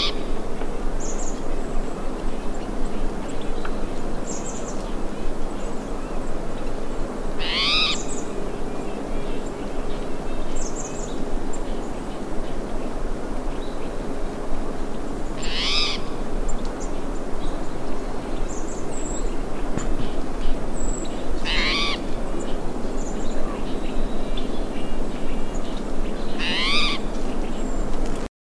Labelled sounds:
Spotted Towhee (Pipilo maculatus)
- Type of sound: call